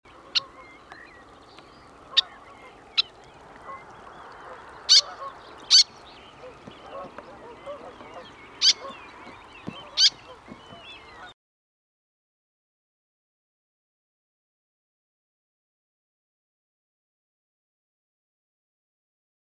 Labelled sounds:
Little Tern (Sternula albifrons)
- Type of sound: call, flight call
- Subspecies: albifrons
- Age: adult
- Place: Udale, Ros an Ear, Na Gàidhealtachd, Scotland, United Kingdom
- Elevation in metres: 0
- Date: 2020-06-02 13:53